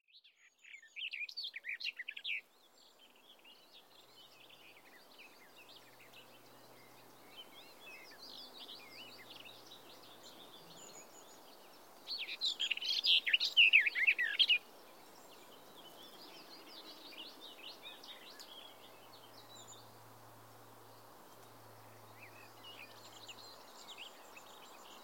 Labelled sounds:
Garden Warbler (Sylvia borin)
- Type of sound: song
- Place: Broadland (near Alderford), Norfolk, England, United Kingdom
- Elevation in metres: 20
- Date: 2017-05-22 13:00
- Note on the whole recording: Unmodified recording. In Blackthorn about 10ft up